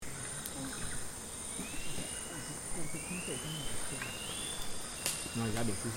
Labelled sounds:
Fraser's Rufous Thrush (Stizorhina fraseri)
- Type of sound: flight call, song
- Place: Lobeke National park, trail to gran savana, second point of recording., Cameroon
- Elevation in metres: 460
- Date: 2019-03-14 10:00
- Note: Same male as XC489859, but some minutes later, I lost the info about this